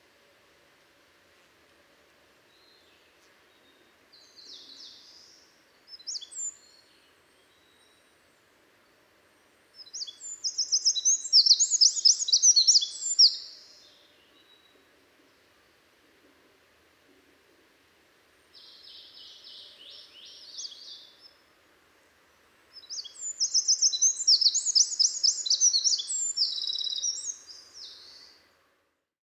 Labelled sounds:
Eurasian Wren (Troglodytes troglodytes)
- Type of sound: song